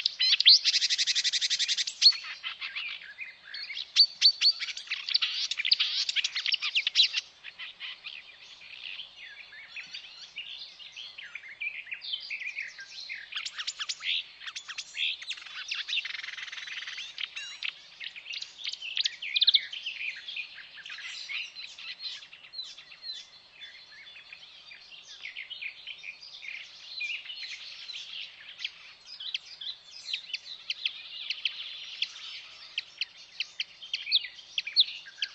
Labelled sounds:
Marsh Warbler (Acrocephalus palustris)
- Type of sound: song